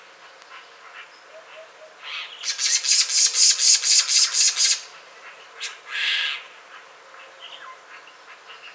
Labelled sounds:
Eurasian Hoopoe (Upupa epops)
- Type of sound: call, song
- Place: Montpellier, Hérault, Occitanie, France
- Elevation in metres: 40
- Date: 2023-03-28 07:55
- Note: Territorial conflict